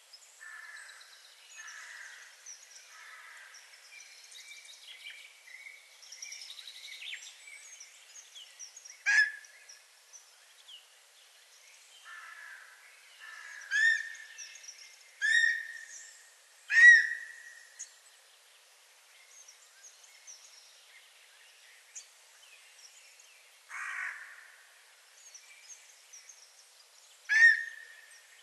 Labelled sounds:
Greater Spotted Eagle (Clanga clanga)
- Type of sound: call